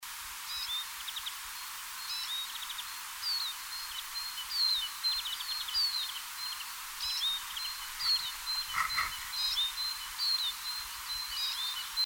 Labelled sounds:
Eurasian Siskin (Spinus spinus)
- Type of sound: call
- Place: Meadow Nannhofen, Oberbayern, Bayern, Germany
- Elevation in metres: 550
- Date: 2018-03-21 09:00